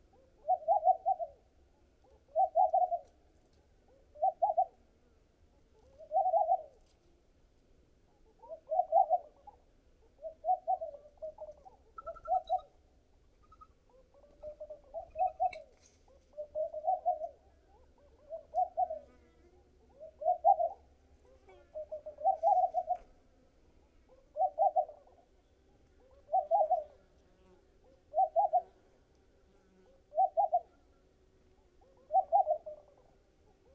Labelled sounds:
Laughing Dove (Spilopelia senegalensis)
- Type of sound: song
- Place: Dhofar Governorate, Oman
- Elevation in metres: 440
- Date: 2018-11-20 08:53